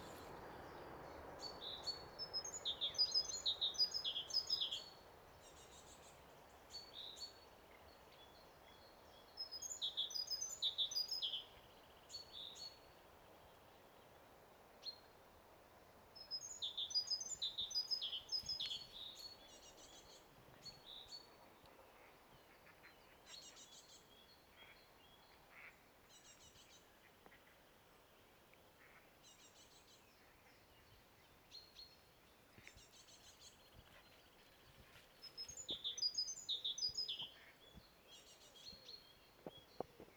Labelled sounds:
Great Tit (Parus major)
- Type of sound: call, song
- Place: Bratislava, Bratislava IV, Niederösterreich, Slovakia
- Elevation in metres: 140
- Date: 2023-04-09 10:00
- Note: the alluvial forest, two birds were observed, wet and +6 degrees Celsius, high-passed